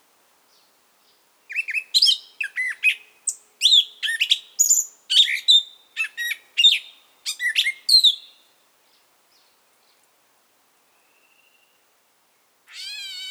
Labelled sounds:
Grey Catbird (Dumetella carolinensis)
- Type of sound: song
- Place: Lafayette, Boulder County, Colorado, United States
- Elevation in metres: 1600
- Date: 2016-05-26 03:53
- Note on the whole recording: This night-singing Grey Catbird is the same individual as in XC318615